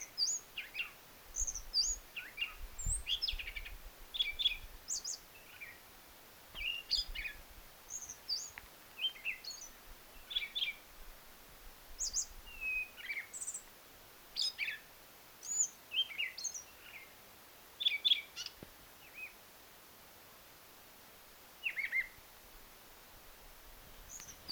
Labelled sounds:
Cape Robin-Chat (Cossypha caffra)